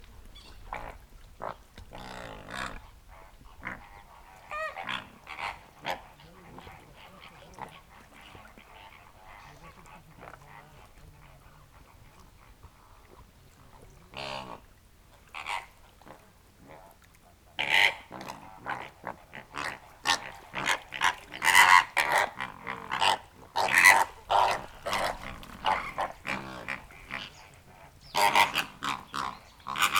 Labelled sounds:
Greater Flamingo (Phoenicopterus roseus)
- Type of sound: call
- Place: Arrondissement d'Arles (near Saintes-Maries-de-la-Mer), Bouches-du-Rhone, Provence-Alpes-Côte d'Azur, France
- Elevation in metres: 0
- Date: 2021-09-13 10:00